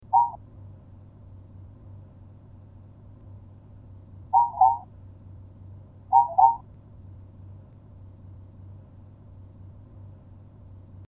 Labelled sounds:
Northern Raven (Corvus corax)
- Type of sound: imitation
- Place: A Ba Zang Zu Qiang Zu Zi Zhi Zhou, Si Chuan Sheng, China
- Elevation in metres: 3500
- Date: 2019-08-12 11:00